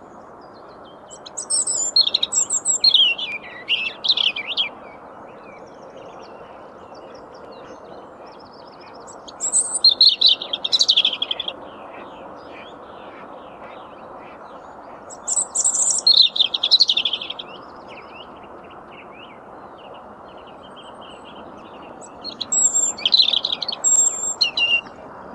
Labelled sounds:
European Robin (Erithacus rubecula)
- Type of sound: song